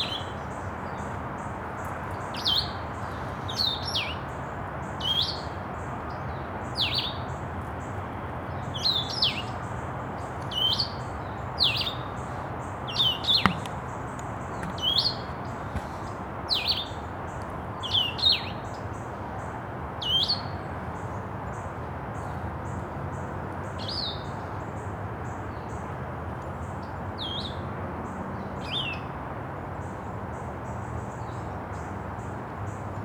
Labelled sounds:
Blue-headed Vireo (Vireo solitarius)
- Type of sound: song